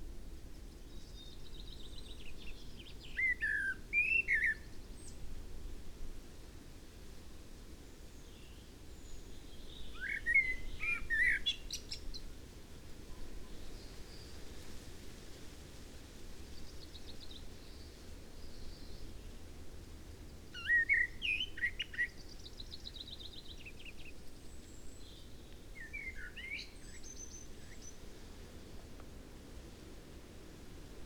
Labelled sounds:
Common Blackbird (Turdus merula)
- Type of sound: song